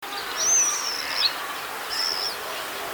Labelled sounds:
Plain Swift (Apus unicolor)
- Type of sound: call
- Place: Embalse de Valle Molina, Tenerife, Canary Islands, Spain
- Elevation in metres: 400
- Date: 2010-03-10 12:37